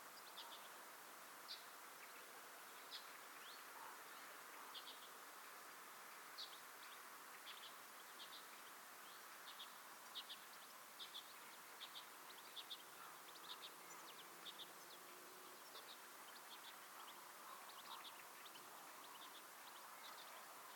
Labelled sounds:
Lesser Redpoll (Acanthis cabaret)
- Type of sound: flight call
- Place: Miszkowice (near Bukówka), Kamienna Góra County, Lower Silesian Voivodeship, Poland
- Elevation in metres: 550
- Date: 2022-10-13 07:30